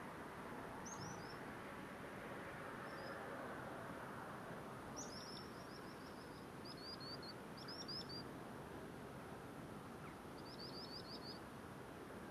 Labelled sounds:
Common Sandpiper (Actitis hypoleucos)
- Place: Sablons, Isère, Auvergne-Rhône-Alpes, France
- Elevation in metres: 130
- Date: 2021-04-08 9:00